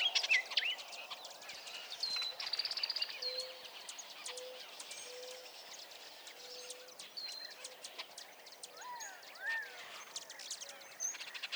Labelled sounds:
Bullock's Oriole (Icterus bullockii)